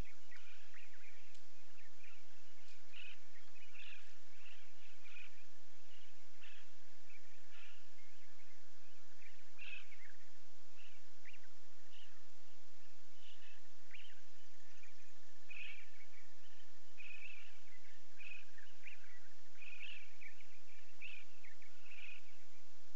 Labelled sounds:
Princess Parrot (Polytelis alexandrae)